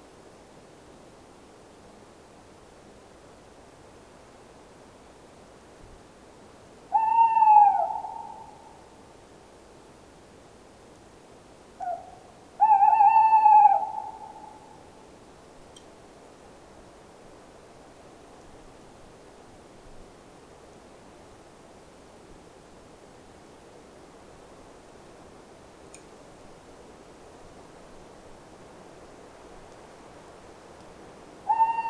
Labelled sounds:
Tawny Owl (Strix aluco)